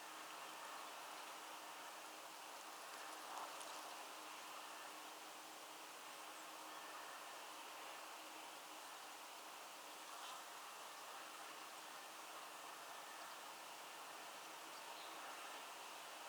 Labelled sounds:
Rock Bunting (Emberiza cia)